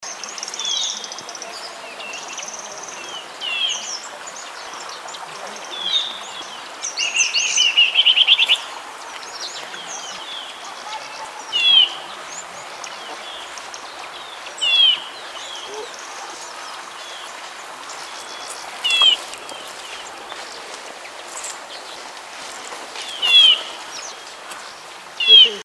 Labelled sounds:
Stripe-throated Yuhina (Yuhina gularis)
- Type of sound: call, song
- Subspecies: gularis
- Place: Lamperi Royal Botanical Park, Bhutan
- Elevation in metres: 2800
- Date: 2012-11-06 14:00
- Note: Several birds moving about in the canopy of trees at the edge of the woods